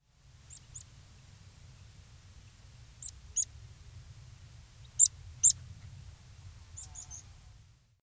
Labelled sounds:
Meadow Pipit (Anthus pratensis)
- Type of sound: flight call
- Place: Trizac, Cantal, Auvergne-Rhône-Alpes, France
- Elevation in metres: 1300
- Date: 2017-10-17 10:30
- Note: Active migration. High-pass filtered (500Hz, 6dB)